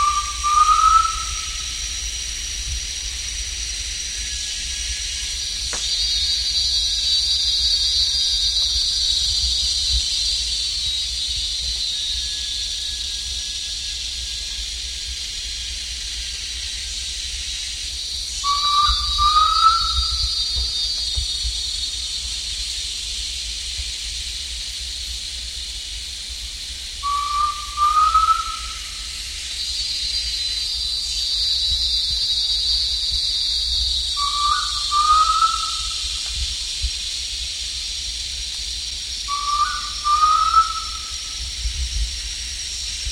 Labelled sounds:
Bornean Peacock-Pheasant (Polyplectron schleiermacheri)
- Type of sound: song